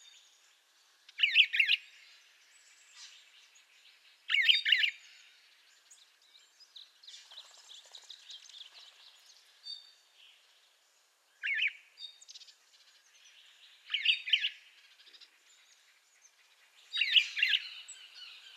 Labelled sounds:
Crissal Thrasher (Toxostoma crissale)
- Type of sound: call